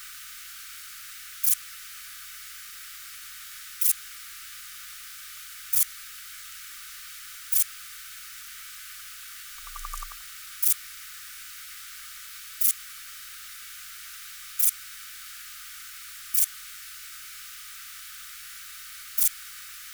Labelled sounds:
Maquis Bush-cricket (Rhacocleis silvestrii)
- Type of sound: calling song